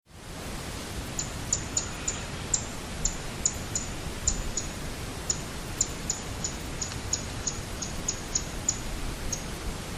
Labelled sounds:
Tropical Parula (Setophaga pitiayumi)
- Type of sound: call
- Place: Banhado do Maçarico region, Rio Grande, Rio Grande do Sul, Brazil
- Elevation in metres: 9
- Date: 2011-07-08 17:00
- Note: In eucalyptus grove